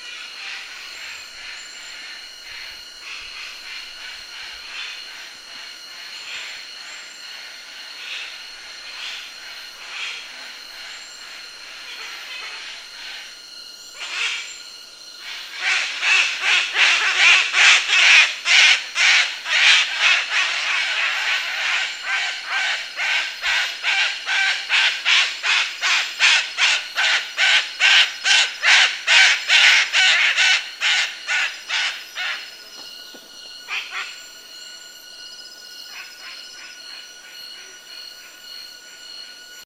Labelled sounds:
Solomons Cockatoo (Cacatua ducorpsii)
- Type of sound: flight call
- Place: Isabel Island - 500m sw of Tiratonga village, Solomon Islands
- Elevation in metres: 500
- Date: 2015-09-22 16:14